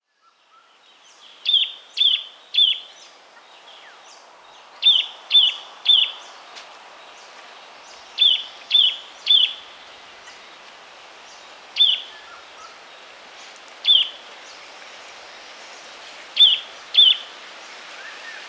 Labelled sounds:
Hill Prinia (Prinia superciliaris)
- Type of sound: song
- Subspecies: erythropleura
- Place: Doi Lang West Slope, Doi Pha Hom Pok National Park, Fang, Chiang Mai, Thailand
- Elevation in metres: 1700
- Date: 2019-02-23 08:43